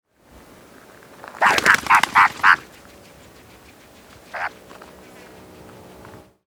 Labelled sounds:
Lichtenstein's Sandgrouse (Pterocles lichtensteinii)
- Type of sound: alarm call
- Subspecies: targius
- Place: Tissint, Morocco
- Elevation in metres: 530
- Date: 2014-03-08 13:00
- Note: Male flushed